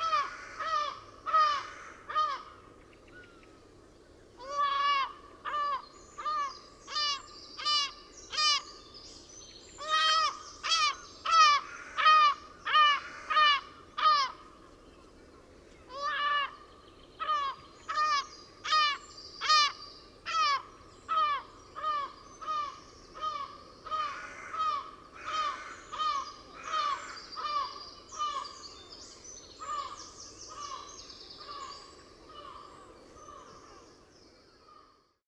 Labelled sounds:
Lesser Black-backed Gull (Larus fuscus)
- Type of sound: alarm call